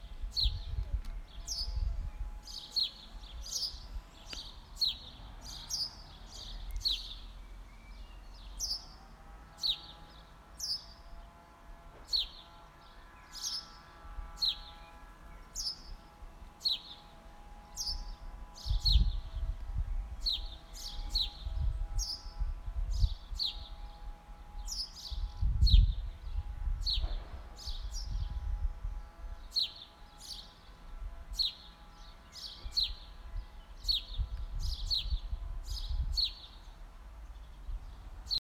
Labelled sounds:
House Sparrow (Passer domesticus)
- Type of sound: call, two birds
- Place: Great Britain (near Hope), Derbyshire, England, United Kingdom
- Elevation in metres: 170
- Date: 2020-05-18 16:30